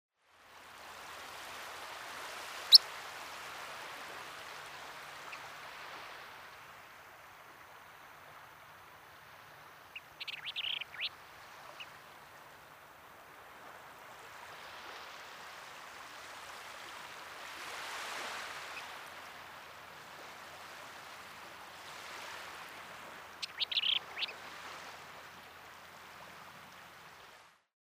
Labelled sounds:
Wilson's Plover (Charadrius wilsonia)
- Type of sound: call, flight call
- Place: south Jekyll Island, Glynn County, Georgia, United States
- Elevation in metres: 0
- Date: 2015-07-05 06:58
- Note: pair on shore, they took flight, the second trill was made as one landed, the first trill I'm not sure